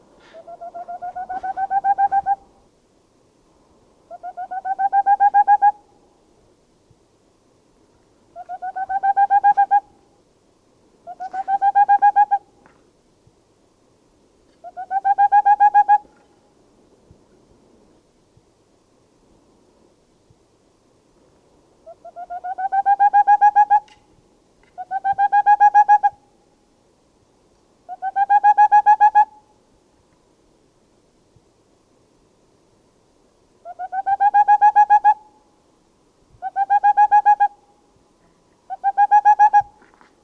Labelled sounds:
Boreal Owl (Aegolius funereus)
- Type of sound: song
- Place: Signaldalen, Storfjord, Troms, Norway
- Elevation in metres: 90
- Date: 2015-03-18 21:30
- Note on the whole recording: Zoom H6 Telinga stereo w/dead kitten, distance 15 meters